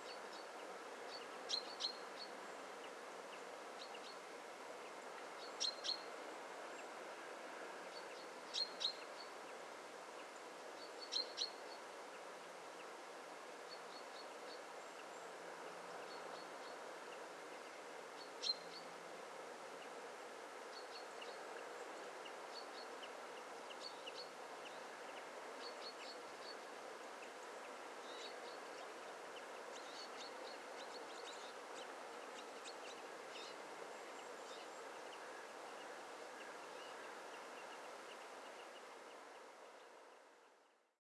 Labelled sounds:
Common Chaffinch (Fringilla coelebs)
- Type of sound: flight call